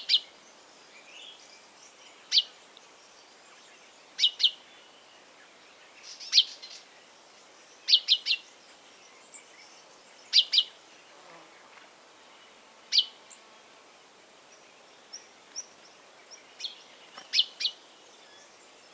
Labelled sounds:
Common Chaffinch (Fringilla coelebs)
- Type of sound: call